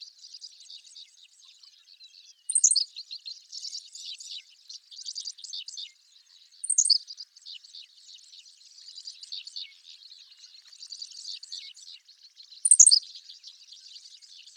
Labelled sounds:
Henslow's Sparrow (Centronyx henslowii)
- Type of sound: song